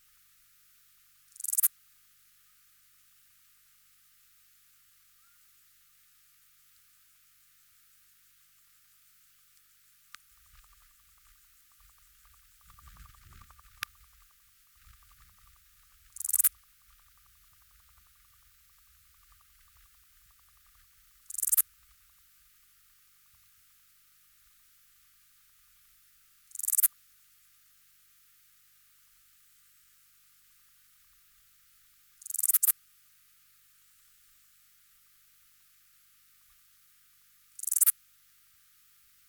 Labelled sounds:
Zapatero's Saddle Bush-cricket (Albarracinia zapaterii)
- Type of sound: calling song
- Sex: male
- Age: adult
- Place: Granada, Puerto de Pinar, Sierra e Segura, südöstl. Santiago de la Espada, Spain
- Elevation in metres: 1550
- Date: 1980-09-18 12:15
- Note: Filename: edza8027.wav; light: sun; tape no.: U20/80g; oder CH2025